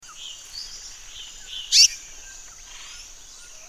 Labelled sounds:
White-naped Seedeater (Sporophila fringilloides)
- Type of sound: call
- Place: Mitu, Vaupes, Colombia
- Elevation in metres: 190
- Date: 2011-06-09 05:50
- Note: natural vocalization, call in flight